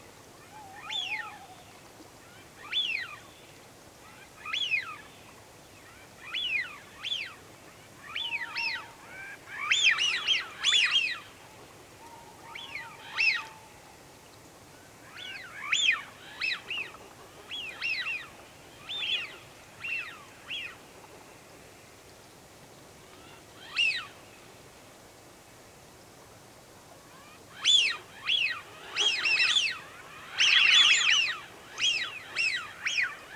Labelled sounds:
Eurasian Wigeon (Mareca penelope)
- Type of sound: call
- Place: Plougastel-Daoulas, Finistère, Bretagne, France
- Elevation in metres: 10
- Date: 2021-01-07 03:10